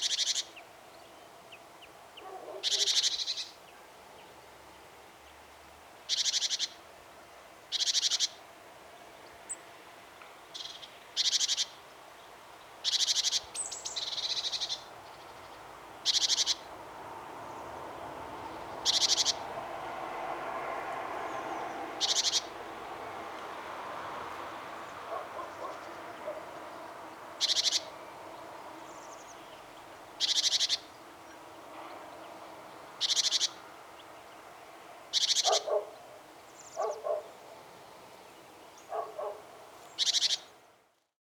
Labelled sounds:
Great Tit (Parus major)
- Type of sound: alarm call